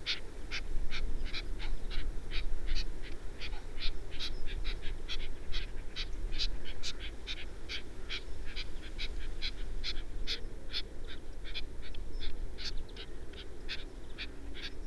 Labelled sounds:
Red-legged Partridge (Alectoris rufa)
- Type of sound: call